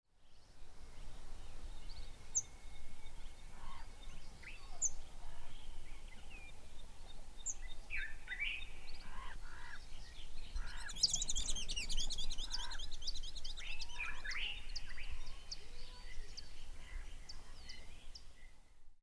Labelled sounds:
Amethyst Sunbird (Chalcomitra amethystina)
- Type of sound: call, song
- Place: Eweni, Champagne Castle, Drakensberg, KwaZulu-Natal, South Africa
- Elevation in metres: 1500
- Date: 2015-11-21 06:30
- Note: A pair flying around at high speed in treetops, and perching for a few seconds before resuming their aerial chases. Both the high, single squeaks and the very fast 'spinning' call are from this species